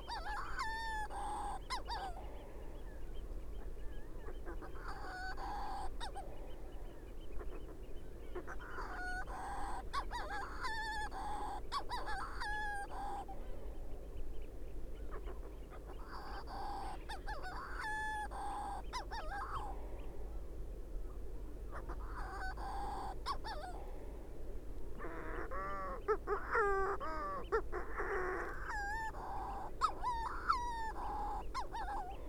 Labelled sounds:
Manx Shearwater (Puffinus puffinus)